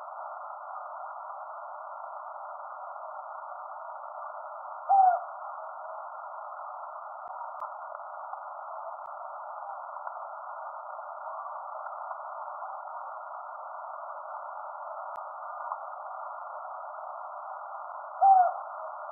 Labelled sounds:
Collared Scops Owl (Otus lettia)
- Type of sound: call